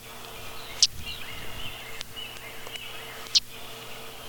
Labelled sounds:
Common Yellowthroat (Geothlypis trichas)
- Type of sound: call
- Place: Michigan, Metro Beach Metropark, United States
- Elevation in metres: 175
- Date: 1995-04-29